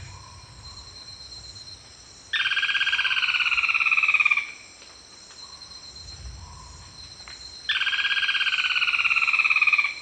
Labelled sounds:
Olive-backed Foliage-gleaner (Automolus infuscatus)
- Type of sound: song